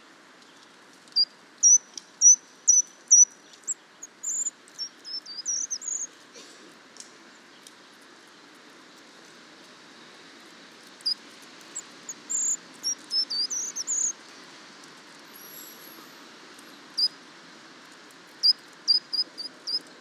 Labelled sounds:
Short-toed Treecreeper (Certhia brachydactyla)